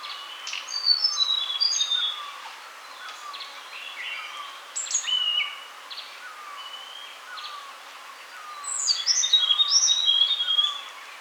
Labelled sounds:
Blue-throated Blue Flycatcher (Cyornis rubeculoides)
- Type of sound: song